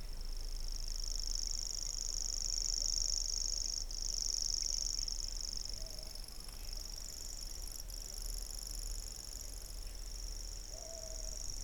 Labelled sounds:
Common Grasshopper Warbler (Locustella naevia)
- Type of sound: song